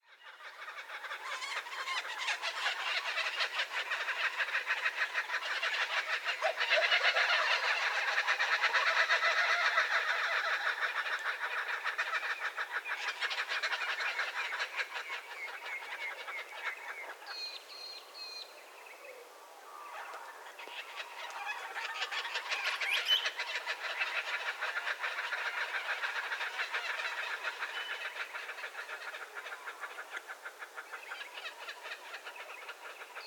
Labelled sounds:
Laughing Kookaburra (Dacelo novaeguineae)
- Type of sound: call
- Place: Mount Remarkable National Park (near Wilmington), South Australia, Australia
- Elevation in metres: 150
- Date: 2013-07-08 07:30